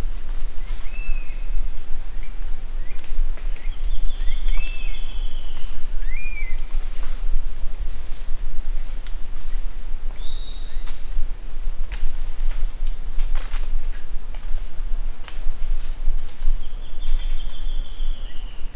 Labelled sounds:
Black Hawk-Eagle (Spizaetus tyrannus)
- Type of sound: song